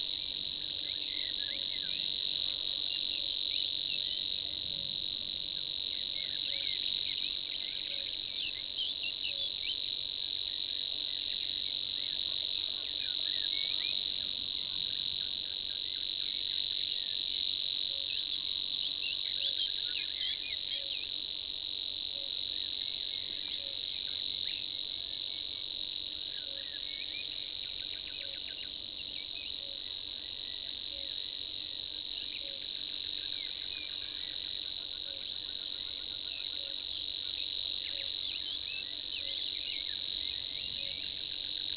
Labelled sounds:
Savi's Warbler (Locustella luscinioides)
- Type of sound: song